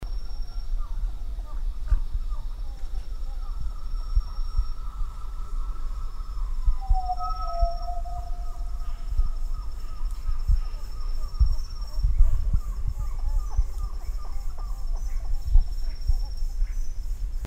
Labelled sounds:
Solitary Tinamou (Tinamus solitarius)
- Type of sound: song
- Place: Marliéria, Marliéria, Minas Gerais, Brazil
- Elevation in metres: 550
- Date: 2015-09-07 09:00